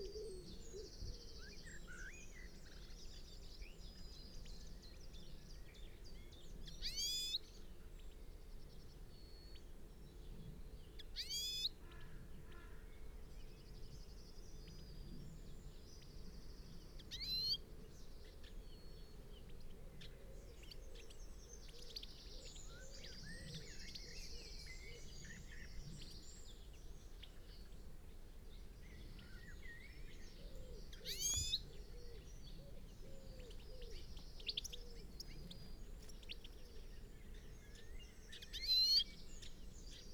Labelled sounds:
European Goldfinch (Carduelis carduelis)